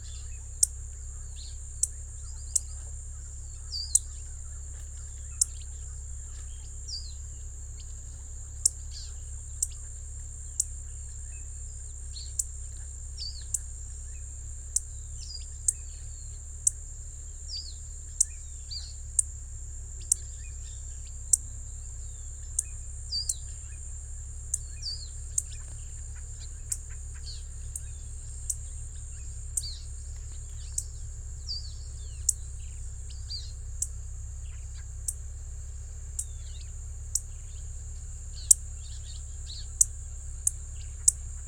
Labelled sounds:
Blue-black Grassquit (Volatinia jacarina)
- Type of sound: call
- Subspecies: splendens
- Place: Salto de Agua, Pijijiapan, Chiapas, Mexico
- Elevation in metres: 10
- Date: 2018-09-05 12:30